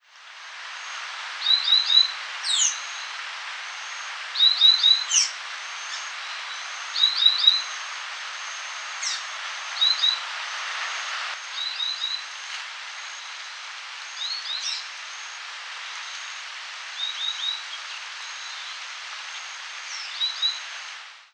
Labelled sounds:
Plumbeous Euphonia (Euphonia plumbea)
- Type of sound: call
- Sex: male
- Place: Mari Mari, Presidente Figueiredo, Amazonas, Brazil
- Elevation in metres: 160
- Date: 2019-03-28 13:00
- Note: Garden of a pousada. Noise of a stream on background